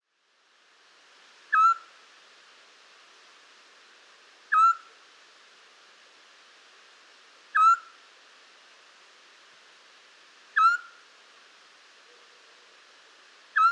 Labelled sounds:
Eurasian Scops Owl (Otus scops)
- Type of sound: song
- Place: Arrondissement de Corte (near Moltifao), Haute-Corse, Corse, France
- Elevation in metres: 300
- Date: 2021-06-24 23:30